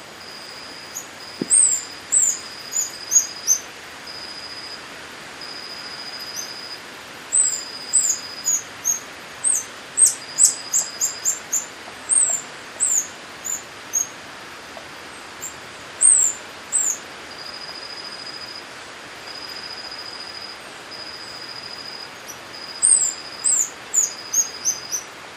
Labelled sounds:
Reddish Hermit (Phaethornis ruber)
- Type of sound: song
- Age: adult
- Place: Goiânia, Goiás, Fazenda Lageado, Brazil
- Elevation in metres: 900
- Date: 2022-03-24 8:01